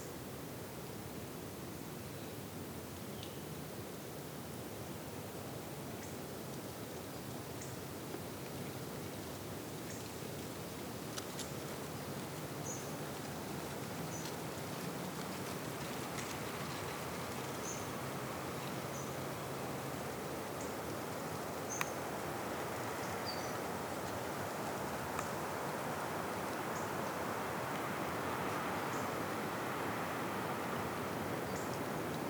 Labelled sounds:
Hawfinch (Coccothraustes coccothraustes)